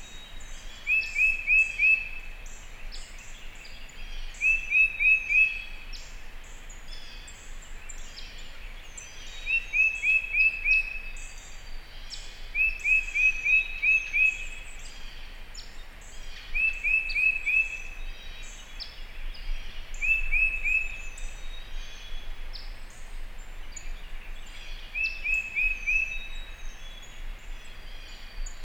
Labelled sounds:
Tufted Titmouse (Baeolophus bicolor)